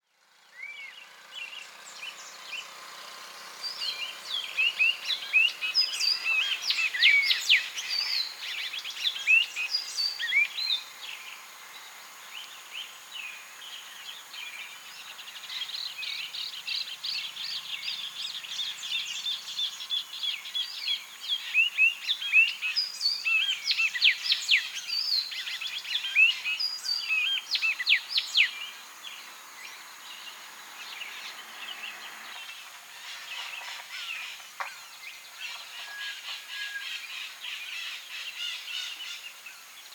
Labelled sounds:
Large-billed Seed Finch (Sporophila crassirostris)
- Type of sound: song
- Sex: male
- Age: adult
- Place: Beni Department, Bolivia
- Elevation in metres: 160
- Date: 2022-02-01 09:19